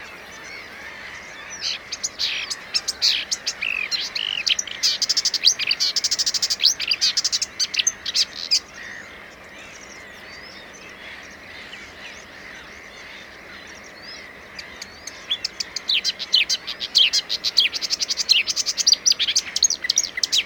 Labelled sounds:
Marsh Warbler (Acrocephalus palustris)
- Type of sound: song